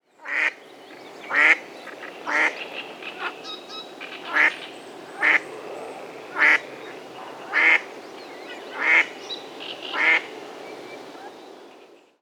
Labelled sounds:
Mallard (Anas platyrhynchos)
- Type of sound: alarm call
- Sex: female
- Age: adult
- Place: Gmina Wyry (near Tychy), Powiat mikołowski, śląskie, Poland
- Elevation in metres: 260
- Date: 2021-06-19 08:55
- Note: Small ponds in the mixed forest, female with chicks. ME 66, Tascam DR-100 MK III